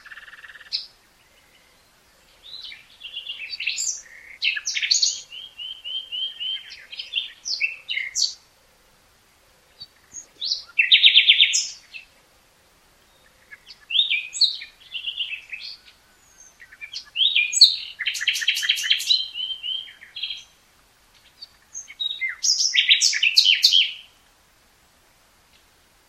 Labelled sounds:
Common Nightingale (Luscinia megarhynchos)
- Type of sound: song